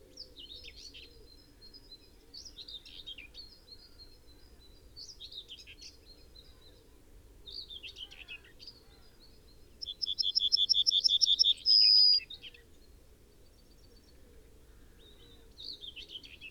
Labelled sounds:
Yellowhammer (Emberiza citrinella)
- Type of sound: song